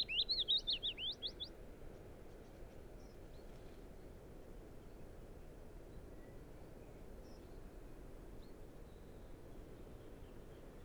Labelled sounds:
Willow Warbler (Phylloscopus trochilus)
- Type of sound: song